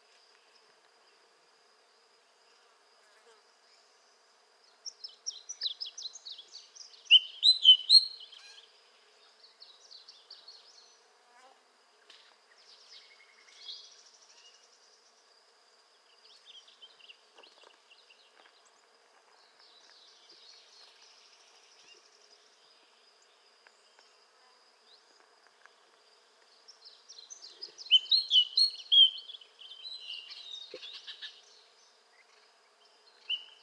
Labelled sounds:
Streak-backed Oriole (Icterus pustulatus)